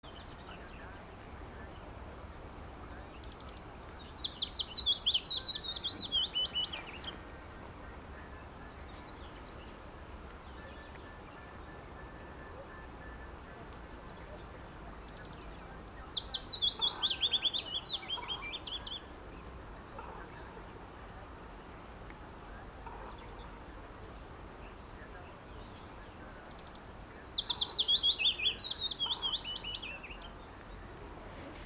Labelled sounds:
Willow Warbler (Phylloscopus trochilus)
- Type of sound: song
- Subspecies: acredula
- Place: Botanicheskiy sad (near Cheboksary), Gorod Cheboksary, Chuvashia, Russian Federation
- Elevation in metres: 170
- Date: 2019-06-09 09:30